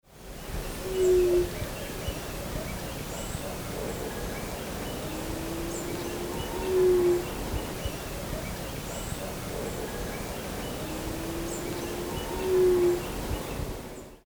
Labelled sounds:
Lined Quail-Dove (Zentrygon linearis)
- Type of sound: call
- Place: Parque Natural Chicaque, Cundinamarca, Colombia
- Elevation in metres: 2300
- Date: 2016-01-07 10:30